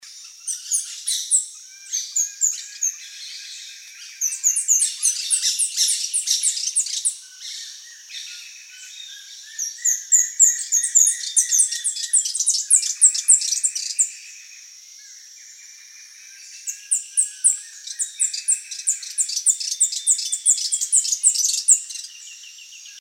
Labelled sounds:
Speckled Spinetail (Cranioleuca gutturata)
- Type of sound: song
- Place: Serra dos Carajás, PA, Brazil
- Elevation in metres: 250
- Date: 2006-01-21 11:20
- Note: Pair moving with mixed flock